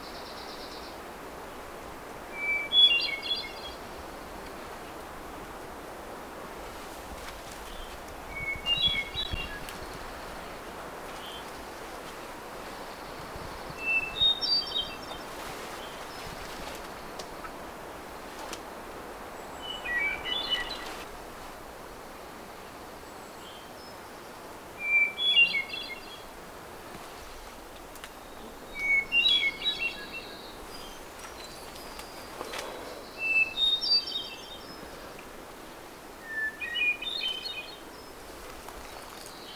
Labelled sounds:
Hermit Thrush (Catharus guttatus)
- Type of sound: song